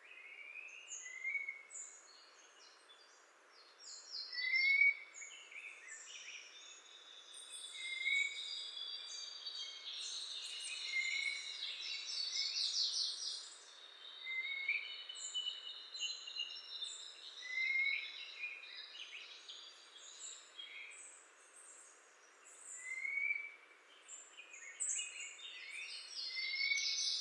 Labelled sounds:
Ruddy-capped Nightingale-Thrush (Catharus frantzii)
- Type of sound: call